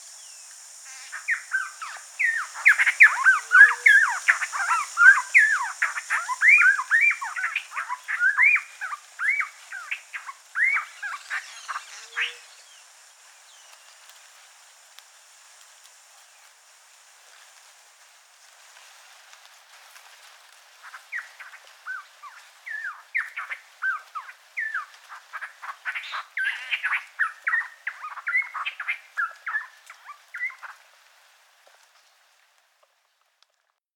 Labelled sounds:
Rufous-backed Wren (Campylorhynchus capistratus)
- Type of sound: song
- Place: La Ensenada Lodge, Puntarenas, Costa Rica
- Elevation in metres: 20
- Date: 2022-04-24 08:30